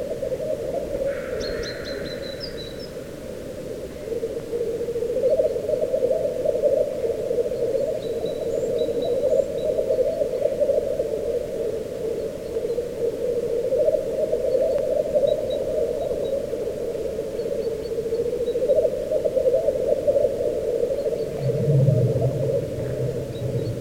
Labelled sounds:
Black Grouse (Lyrurus tetrix)
- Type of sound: song